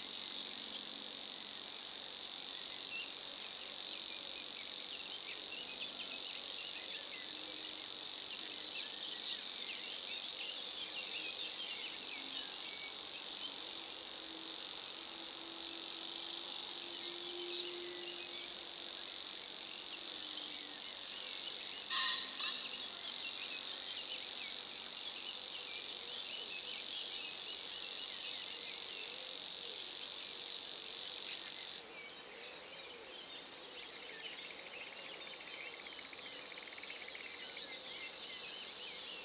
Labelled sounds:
Savi's Warbler (Locustella luscinioides)